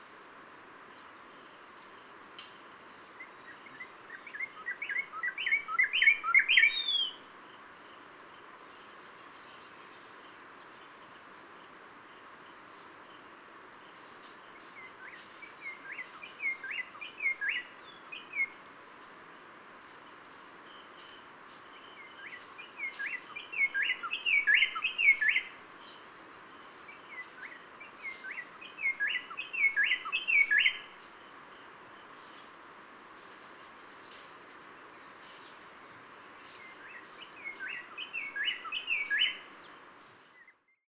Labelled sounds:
White-browed Robin-Chat (Cossypha heuglini)
- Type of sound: song